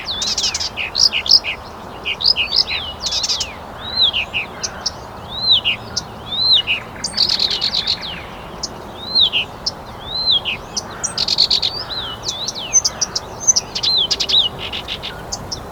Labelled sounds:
Blyth's Reed Warbler (Acrocephalus dumetorum)
- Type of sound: song